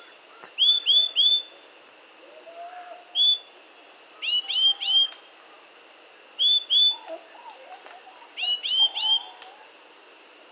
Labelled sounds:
Velvet-fronted Euphonia (Euphonia concinna)
- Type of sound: call
- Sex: female, male
- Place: Mana Dulce, Cundinamarca, Colombia
- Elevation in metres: 380
- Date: 2020-07-02 16:30